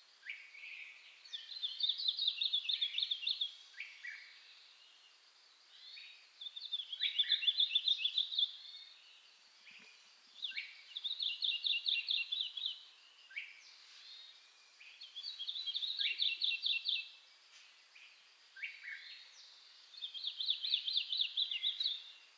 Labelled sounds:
Painted Whitestart (Myioborus pictus)
- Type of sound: dawn song